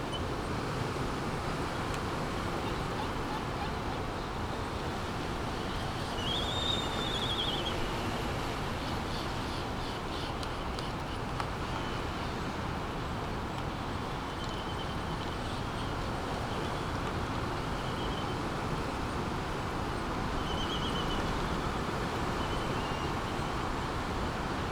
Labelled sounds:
Laysan Albatross (Phoebastria immutabilis)
- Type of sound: display